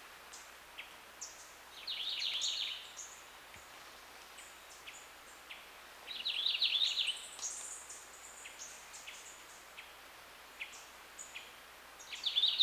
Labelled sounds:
Rufous-naped Greenlet (Pachysylvia semibrunnea)
- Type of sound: song